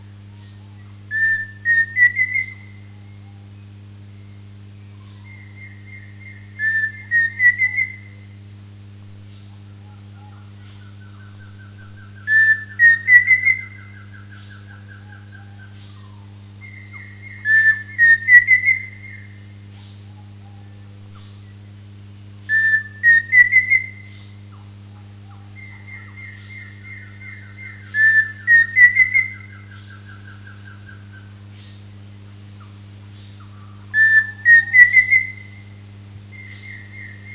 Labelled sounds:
Pheasant Cuckoo (Dromococcyx phasianellus)
- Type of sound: call
- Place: Cocha Cashu Biological Station, Manu National Park, Peru
- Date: 2001-10-02
- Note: series of seven calls all in response to playback. Habitat: Evergreen lowland forest, Flood plain forest. Ref: CC12A056